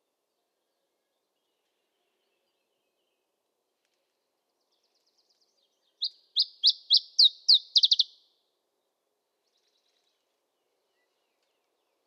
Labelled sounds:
Iberian Chiffchaff (Phylloscopus ibericus)
- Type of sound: song